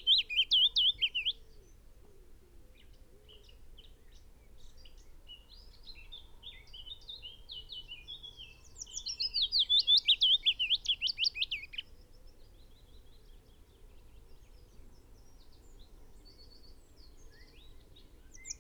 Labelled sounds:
Willow Warbler (Phylloscopus trochilus)
- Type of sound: song